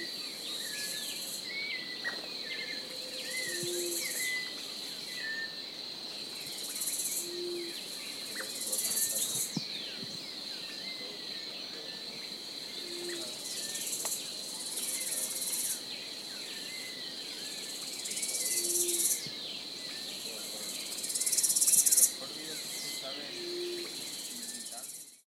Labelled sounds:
White-throated Quail-Dove (Zentrygon frenata)
- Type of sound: song